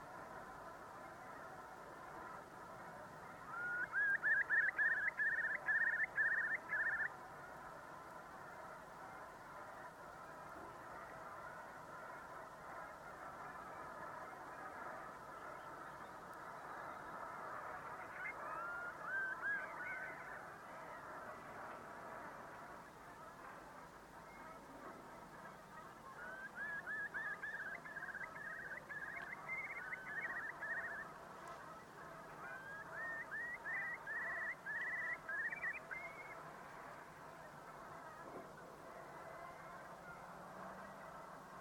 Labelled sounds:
Eurasian Curlew (Numenius arquata)
- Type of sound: call, flight call
- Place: Vains, Manche, Normandie, France
- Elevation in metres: 10
- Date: 2022-02-25 19:00